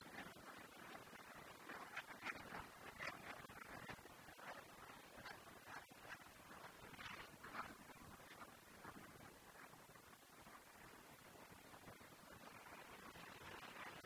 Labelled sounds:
Brant Goose (Branta bernicla)
- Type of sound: flight call
- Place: Port du Pavé (near Charron), Charente-Maritime, Nouvelle-Aquitaine, France
- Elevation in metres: 0
- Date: 2021-01-01 17:00
- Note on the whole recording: Calls from a flock by nightfall